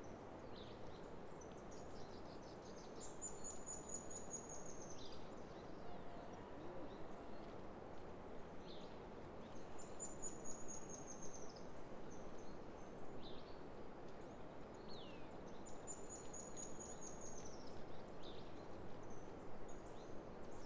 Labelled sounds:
Ash-browed Spinetail (Cranioleuca curtata)
- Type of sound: song